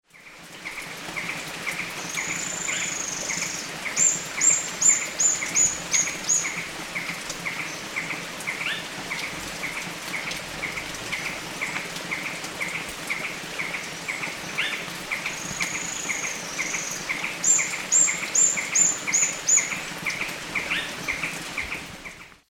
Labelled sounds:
Spotted Barbtail (Premnoplex brunnescens)
- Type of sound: call, song
- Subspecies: brunnescens
- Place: Napo: 'Cabañas San Isidro', 1-2 km SW Cosanga, Ecuador
- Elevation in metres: 2050